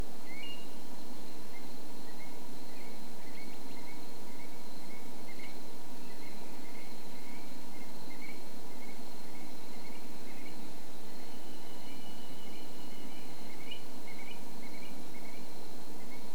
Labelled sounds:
Eurasian Stone-curlew (Burhinus oedicnemus)
- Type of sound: nocturnal flight call
- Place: Beaumont-lès-Valence, Drôme, Auvergne-Rhône-Alpes, France
- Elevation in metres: 150
- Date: 2020-04-19 02:15